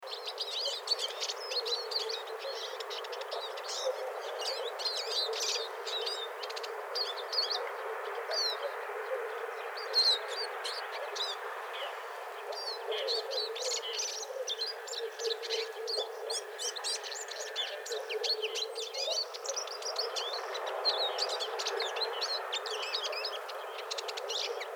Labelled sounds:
Eurasian Siskin (Spinus spinus)
- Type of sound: call, song
- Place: Dalanzadgad, Umnugovi, Mongolia
- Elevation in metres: 1500
- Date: 2013-05-14 17:00